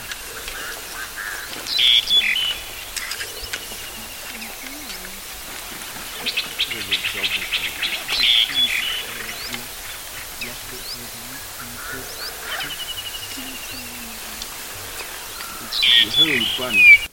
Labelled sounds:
Black-collared Starling (Gracupica nigricollis)
- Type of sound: call, song
- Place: Tmat Boey, Preah Vihear Province, Cambodia
- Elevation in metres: 70
- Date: 2015-02-07 07:00